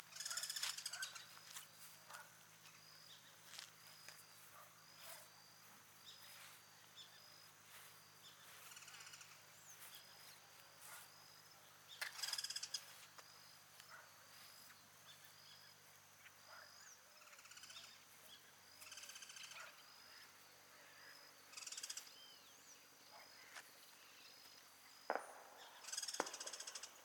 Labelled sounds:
Guira Cuckoo (Guira guira)
- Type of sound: call
- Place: UCDB, Campo Grande, Mato Grosso do Sul, Brazil
- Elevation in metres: 650
- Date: 2017-04-08 15:30